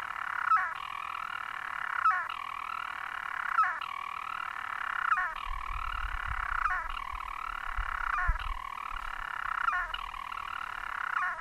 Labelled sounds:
European Storm Petrel (Hydrobates pelagicus)
- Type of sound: song